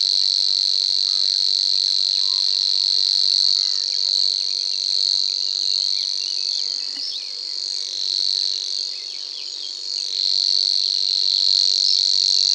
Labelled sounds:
Savi's Warbler (Locustella luscinioides)